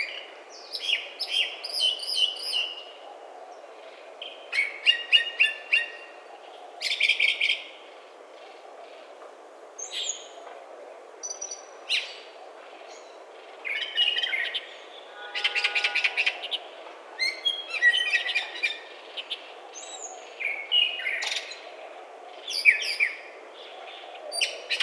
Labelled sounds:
Chinese Blackbird (Turdus mandarinus)